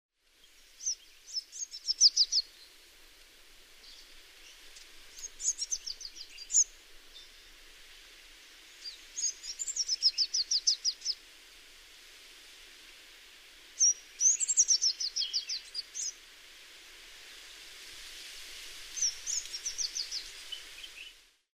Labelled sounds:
Olive-bellied Sunbird (Cinnyris chloropygius)